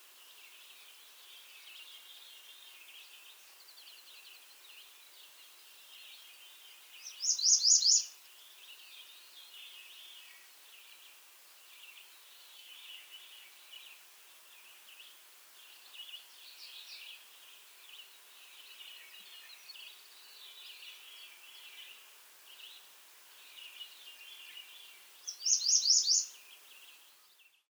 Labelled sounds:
American Redstart (Setophaga ruticilla)
- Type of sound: song